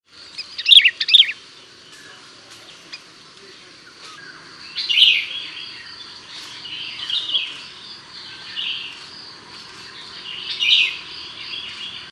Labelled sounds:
Sooty-headed Bulbul (Pycnonotus aurigaster)
- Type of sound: call, song
- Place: Nusa Penida, Bali, Indonesia
- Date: 2009-07-08